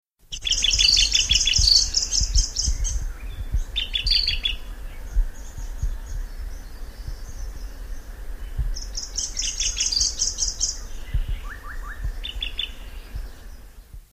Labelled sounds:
Bar-throated Apalis (Apalis thoracica)
- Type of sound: duet, song
- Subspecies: griseiceps
- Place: Ndundulu, Udzungwa Mts, Iringa Region, Tanzania
- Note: Moreau's Sunbird is hear in the middle section